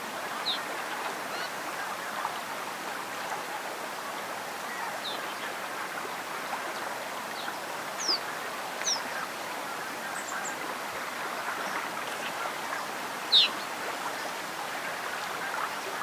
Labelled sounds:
Common Reed Bunting (Emberiza schoeniclus)
- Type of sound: call